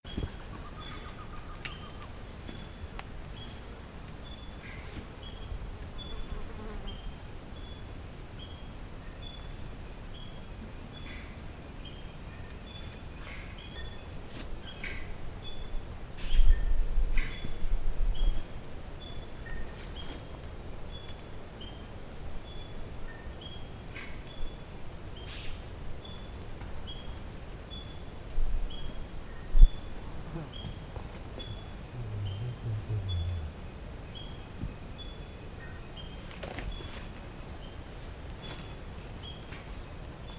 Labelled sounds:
Crested Guineafowl (Guttera pucherani)
- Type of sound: call
- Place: Tiwai Island Wildlife Sanctuary, Sierra Leone
- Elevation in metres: 130
- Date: 2022-12-06 11:30